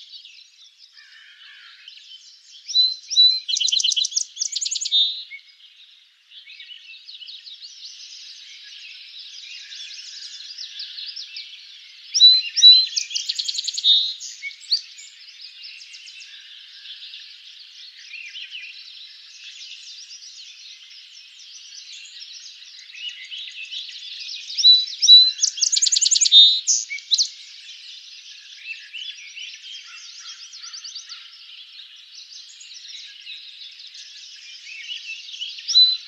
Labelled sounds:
Song Sparrow (Melospiza melodia)
- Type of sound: song